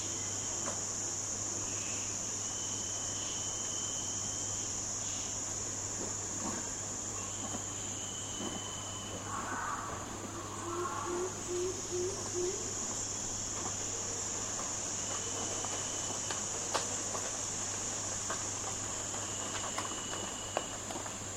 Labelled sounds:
Southern Cassowary (Casuarius casuarius)
- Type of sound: alarm call